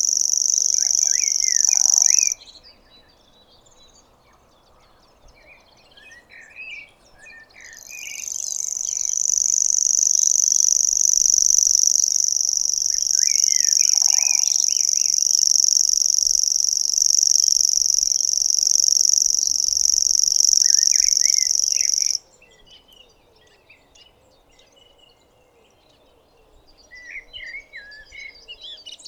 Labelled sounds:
Common Grasshopper Warbler (Locustella naevia)
- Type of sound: song